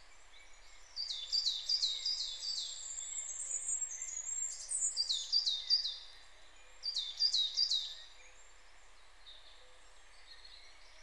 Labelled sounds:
Coal Tit (Periparus ater)